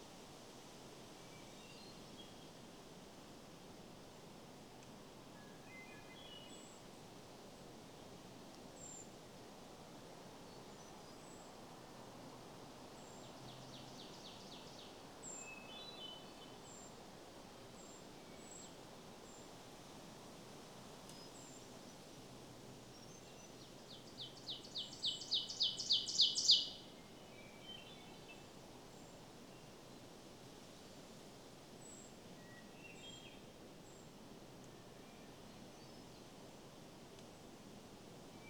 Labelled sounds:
Ovenbird (Seiurus aurocapilla)
- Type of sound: song